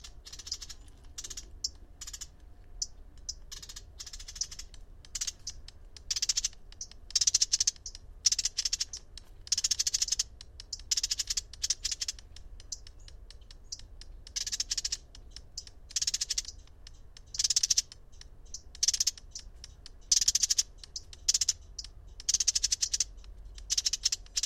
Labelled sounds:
Sinaloa Wren (Thryophilus sinaloa)
- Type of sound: call
- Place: Cerro Viejo San Augustin Cuyutlan, Jalisco, Mexico
- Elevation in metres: 1800
- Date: 2017-01-09 16:30
- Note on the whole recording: wildtronics mono amplified dr05 scrub